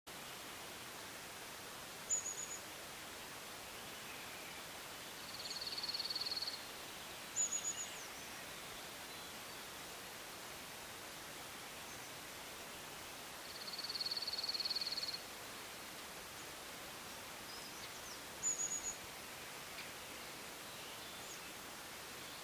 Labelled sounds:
Long-tailed Tit (Aegithalos caudatus)
- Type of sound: call
- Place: observatorio del acebrón, el rocío, huelva, andalucía, Spain
- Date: 2015-05-26
- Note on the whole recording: Este observatorio consta de un antiguo palacio visitable construído en la primera mitad del siglo XX y de una serie de recorridos por la naturaleza de la zona. La zona es bastante atípica ya que reina un clima bastante húmedo y fresco y hay un sendero que pasa cerca de un arroyo cuyas orillas están revestidas de carrizos, tarays, helechos de hasta metro y medio de altura y diversos árboles con plantas trepadoras. El ambiente ciertamente es de bosque prehistórico